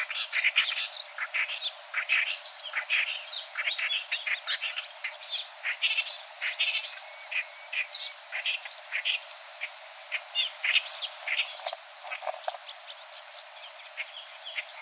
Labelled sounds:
Clamorous Reed Warbler (Acrocephalus stentoreus)
- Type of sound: song